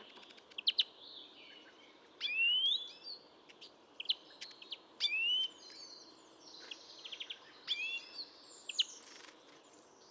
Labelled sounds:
European Greenfinch (Chloris chloris)
- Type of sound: call